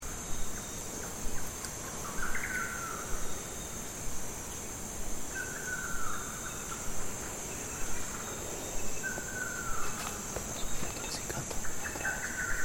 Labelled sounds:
Red-chested Cuckoo (Cuculus solitarius)
- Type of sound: flight call, song
- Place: Lobeke National park, in the trail to Gran savanna, Cameroon
- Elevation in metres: 440
- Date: 2019-03-14 09:30
- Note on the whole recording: I heard one male in forest interior, calling constantly from the canopy , probably. My guess about the distance is 45 meters?. It rains a lot before